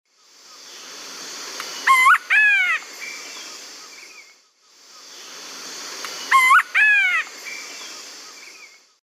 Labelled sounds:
Scaly-breasted Woodpecker (Celeus grammicus)
- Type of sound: call
- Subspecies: verreauxii
- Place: Sucumbíos: 'Sacha Lodge', n bank Río Napo, Ecuador
- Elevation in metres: 220